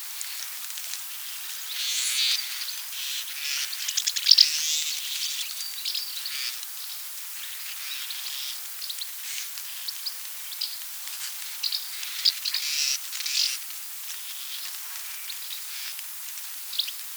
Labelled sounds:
Common House Martin (Delichon urbicum)